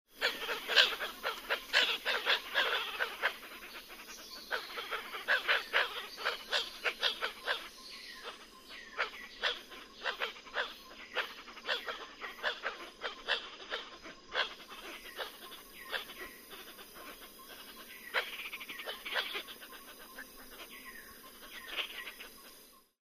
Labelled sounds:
Ross's Turaco (Tauraco rossae)
- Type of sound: call
- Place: Kibale National Park, Western Region, Uganda
- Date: 2022-06-20 11:00
- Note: Agressive calls between two birds with a third (female?) next to them